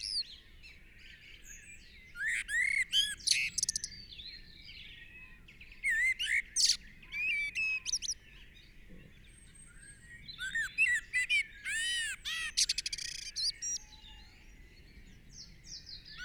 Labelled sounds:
Common Blackbird (Turdus merula)
- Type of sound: song